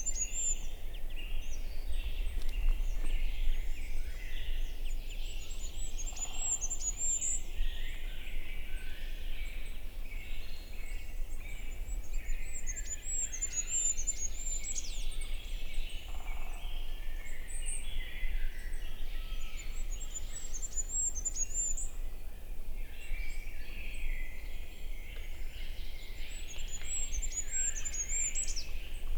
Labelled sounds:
Goldcrest (Regulus regulus)
- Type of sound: song